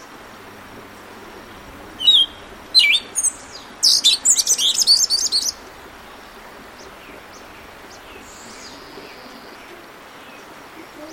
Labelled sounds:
Pale-eyed Thrush (Turdus leucops)
- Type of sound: song